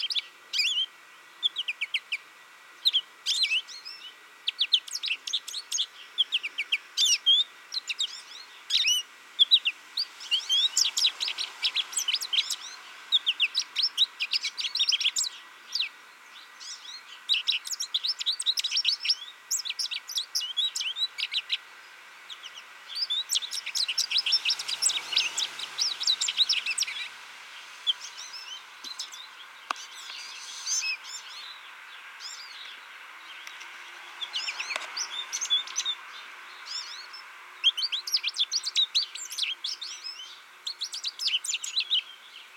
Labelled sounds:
American Goldfinch (Spinus tristis)
- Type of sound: song